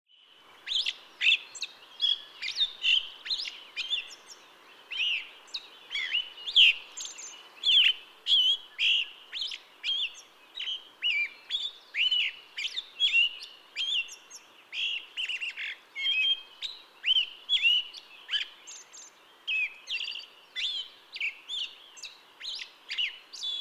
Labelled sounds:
Austral Thrush (Turdus falcklandii)
- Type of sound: song
- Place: Termas de Chillan, VIII Región, Chile
- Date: 2018-12-02 05:30